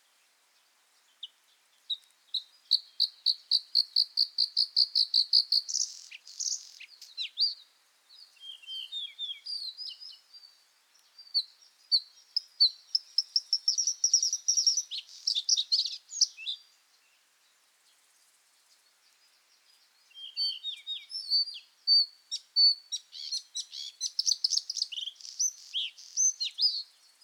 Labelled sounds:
Bluethroat (Luscinia svecica)
- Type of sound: song